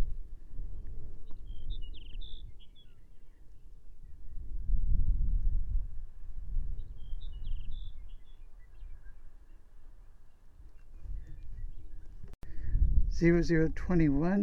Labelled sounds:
Sagebrush Sparrow (Artemisiospiza nevadensis)